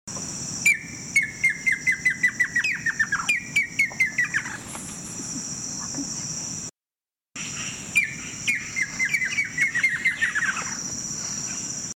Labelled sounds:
White-lined Antbird (Myrmoborus lophotes)
- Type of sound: duet, song
- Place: tambopata jungle lodge, Peru
- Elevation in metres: 200
- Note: duet of a pair